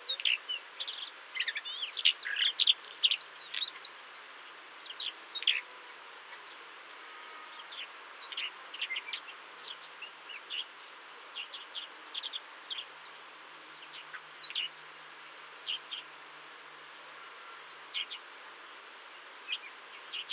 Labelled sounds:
Alpine Accentor (Prunella collaris)